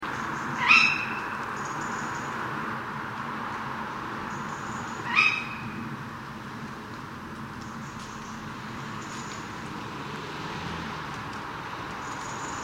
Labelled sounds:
Tawny Owl (Strix aluco)
- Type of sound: call
- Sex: female
- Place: Saint-Pierre-la-Palud, Rhône, Auvergne-Rhône-Alpes, France
- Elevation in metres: 750
- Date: 2018-10-26 07:30